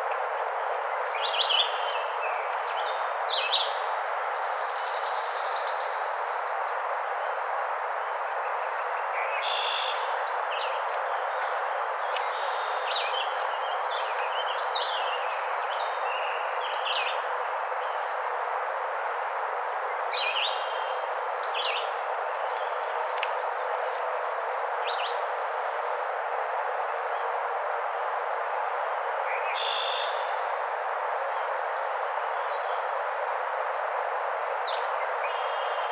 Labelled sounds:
Philadelphia Vireo (Vireo philadelphicus)
- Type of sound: song